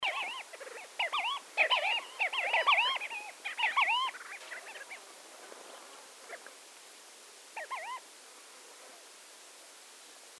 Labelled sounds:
Namaqua Sandgrouse (Pterocles namaqua)
- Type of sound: call, flight call
- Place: Tankwa River, Tankwa Karoo NP, Breede River DC, Cape Winelands, Western Cape, South Africa
- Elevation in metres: 380
- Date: 2019-10-23 08:45